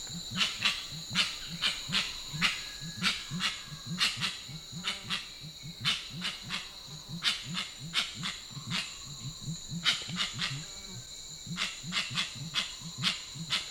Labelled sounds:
Grey-winged Trumpeter (Psophia crepitans)